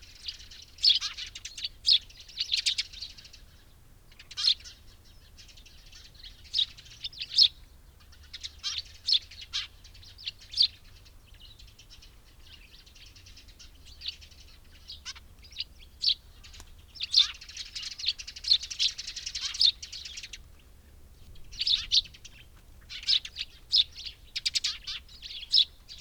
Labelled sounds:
Eurasian Tree Sparrow (Passer montanus)
- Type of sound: call